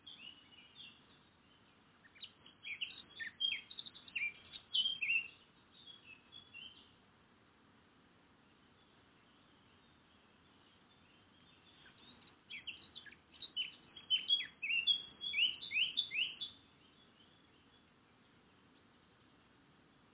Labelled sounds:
Eurasian Blackcap (Sylvia atricapilla)
- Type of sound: song
- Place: Marval, Haute-Vienne, Nouvelle-Aquitaine, France
- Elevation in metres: 340
- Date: 2019-06-18 18:30
- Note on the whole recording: Male singing high in 3m tall bush. Area of dense bushes and small trees. 'Lazy' evening song after hot day. Others singing in background. Earlier in day song was much more animated with long passages of rapid warbling. The loud 'motif' appeared two days before and was quickly taken up by all the local Blackcaps, of which there are many. Many juveniles around at present time